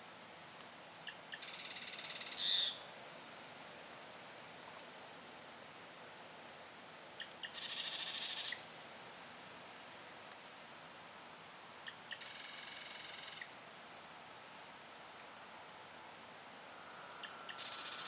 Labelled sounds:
Marsh Wren (Cistothorus palustris)
- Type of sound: song
- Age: adult
- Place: Walden Ponds, Boulder County, Colorado, United States
- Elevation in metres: 1600
- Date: 2020-06-05 23:54
- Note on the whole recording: A night-singing Marsh Wren in the cattails at Cottonwood Marsh. Skies were overcast, pretty densely so